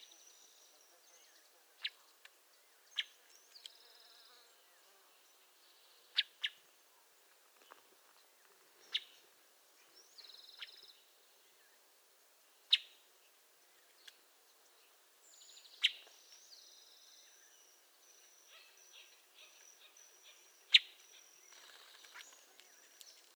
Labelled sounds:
Hepatic Tanager (Piranga hepatica)
- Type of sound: call